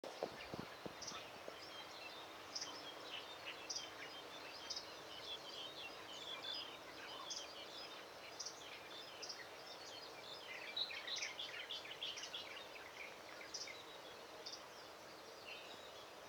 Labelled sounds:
Arctic Warbler (Phylloscopus borealis)
- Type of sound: call
- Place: Banqiao District (near Taipei), New Taipei City, Taiwan
- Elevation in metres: 0
- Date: 2019-04-06 07:41
- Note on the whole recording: 彈舌音可明顯分為2聲的連音,猜測是勘察加柳鶯,但不敢確定。